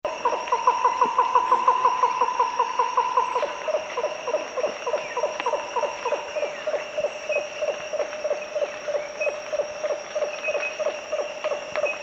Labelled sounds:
Great Blue Turaco (Corythaeola cristata)
- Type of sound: call
- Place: Ankasa NR, Ghana
- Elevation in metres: 100
- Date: 2016-04-10